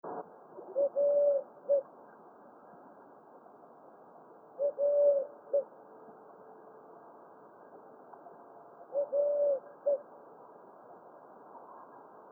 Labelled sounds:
Eurasian Collared Dove (Streptopelia decaocto)
- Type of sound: song
- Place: East of AWO-Wohnheim, Haunstetten Ost - & here Augsburger Stadtwald, Germany
- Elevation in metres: 500
- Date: 2018-01-11 08:30